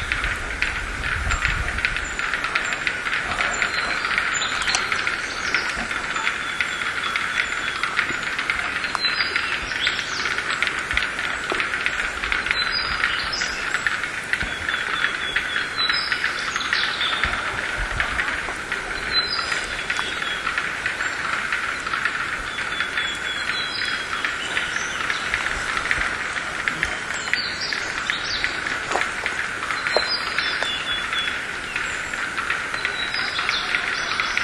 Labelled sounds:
Black-billed Capercaillie (Tetrao urogalloides)
- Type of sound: km east of Ulaan Bator ? lekking